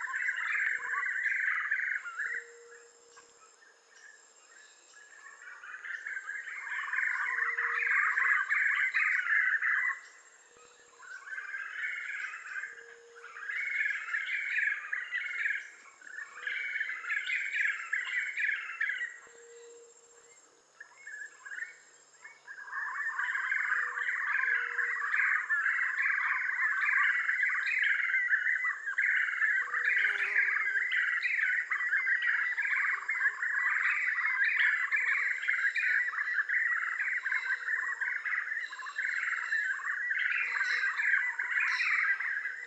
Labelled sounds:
Black-fronted Nunbird (Monasa nigrifrons)